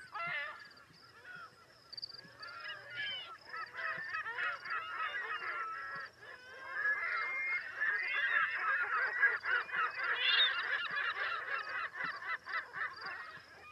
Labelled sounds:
California Gull (Larus californicus)
- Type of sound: call